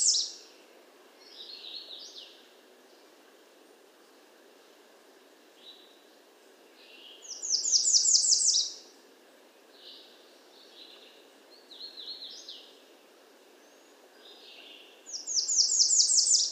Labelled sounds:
American Redstart (Setophaga ruticilla)
- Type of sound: song